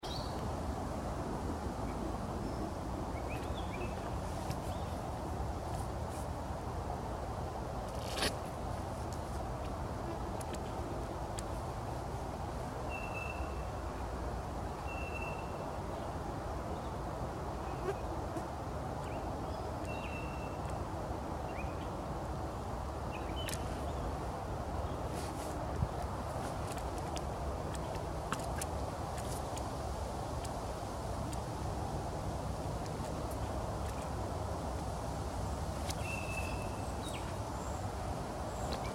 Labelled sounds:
Blue Jay (Cyanocitta cristata)
- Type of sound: call
- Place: Canton, Norfolk County, Massachusetts, United States
- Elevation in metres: 10
- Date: 2016-05-30 19:00
- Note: sound of interest is a two-note call heard at these times 0:11-0:15, 0:19, 0:35